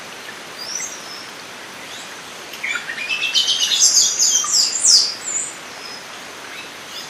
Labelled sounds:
Sayaca Tanager (Thraupis sayaca)
- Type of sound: call, song
- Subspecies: sayaca
- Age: adult
- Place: ESEC de Murici, Murici-AL, Alagoas, Brazil
- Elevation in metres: 600
- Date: 2022-01-11 9:02